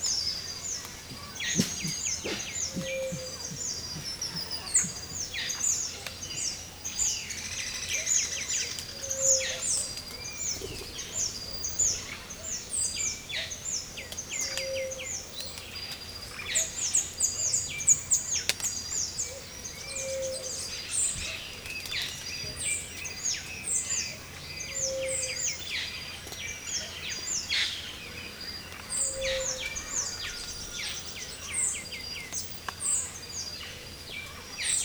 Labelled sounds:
Chestnut-vented Conebill (Conirostrum speciosum)